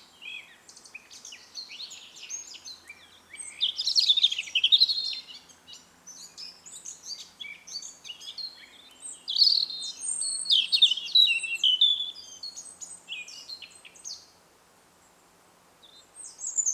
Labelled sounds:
European Robin (Erithacus rubecula)
- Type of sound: song